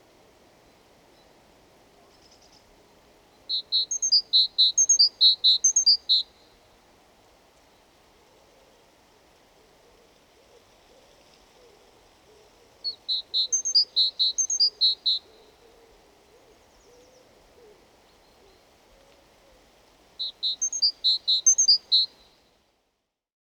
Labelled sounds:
Great Tit (Parus major)
- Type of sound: song